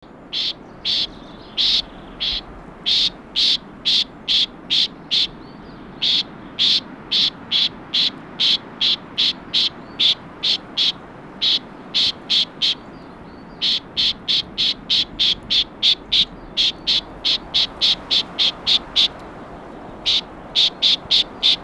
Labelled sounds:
Corsican Nuthatch (Sitta whiteheadi)
- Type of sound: alarm call
- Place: Asco, Haute-Corse, Corsica, France
- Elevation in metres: 1100
- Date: 2001-03-13 13:00